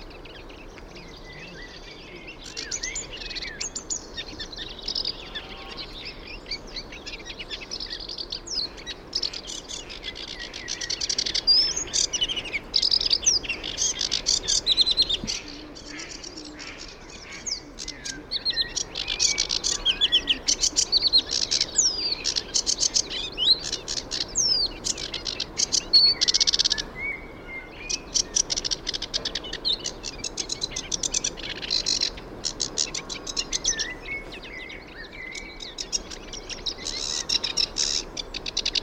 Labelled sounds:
Sedge Warbler (Acrocephalus schoenobaenus)
- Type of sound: song